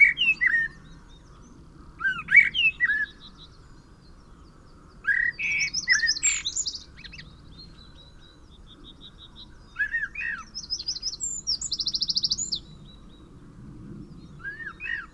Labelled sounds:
Common Blackbird (Turdus merula)
- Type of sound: song